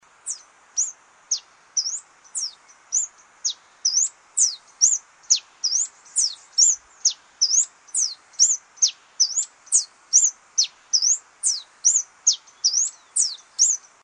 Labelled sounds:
Ringed Warbling Finch (Microspingus torquatus)
- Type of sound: song
- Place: Tariquia, Los Pinos, Tarija, Bolivia
- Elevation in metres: 2600
- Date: 2005-01-20 18:05